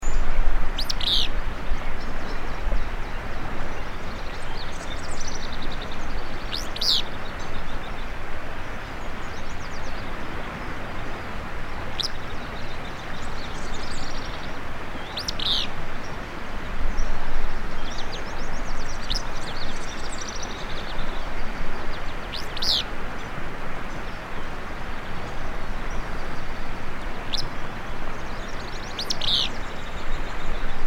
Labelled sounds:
Willow Flycatcher (Empidonax traillii)
- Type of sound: song
- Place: Boulder Creek crossing of White Rocks Trail, Boulder County, Colorado, United States
- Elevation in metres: 1500
- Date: 2015-05-30 06:47
- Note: Natural song from a bird about 12m away in the top of a willow along flowing Boulder Creek